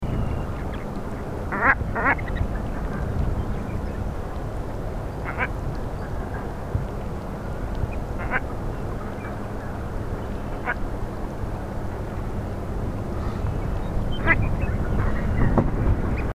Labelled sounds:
White-faced Ibis (Plegadis chihi)
- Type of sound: call
- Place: Cheyenne, Laramie, Wyoming, United States
- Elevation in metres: 1800
- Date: 2013-05-13 10:00